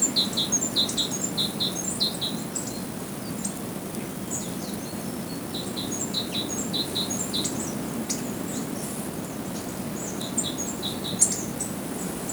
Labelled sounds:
Hawfinch (Coccothraustes coccothraustes)
- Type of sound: call